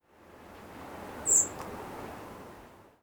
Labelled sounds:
Common Blackbird (Turdus merula)
- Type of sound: call
- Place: Iles du Frioul, Marseille, Bouches-du-Rhône, Provence-Alpes-Côte d'Azur, France
- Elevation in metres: 10
- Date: 2015-10-11 12:50
- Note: Migration stop-over